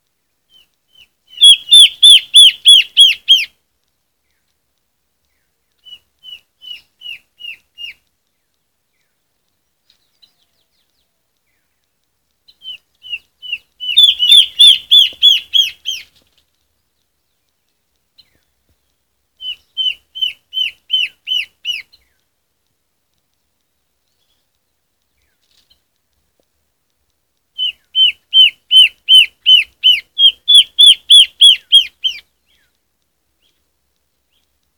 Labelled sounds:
Slender Antbird (Rhopornis ardesiacus)
- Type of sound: song